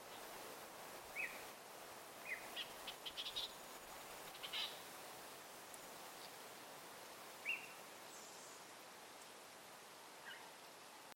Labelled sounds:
Rimatara Reed Warbler (Acrocephalus rimitarae)
- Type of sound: call
- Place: Amaru, Îles Tubuaï, Austral Islands, France
- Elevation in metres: 20
- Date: 2018-10-18 10:30